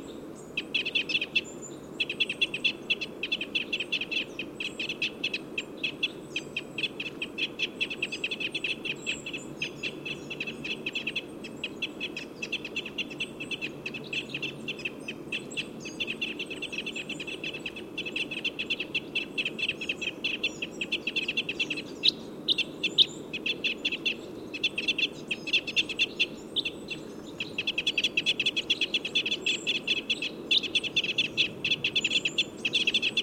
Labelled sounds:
Red Crossbill (Loxia curvirostra)